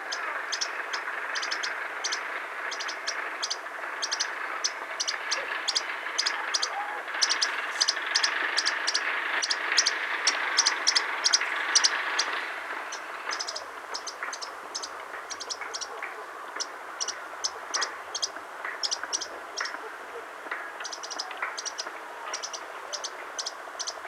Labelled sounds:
Rufous-breasted Accentor (Prunella strophiata)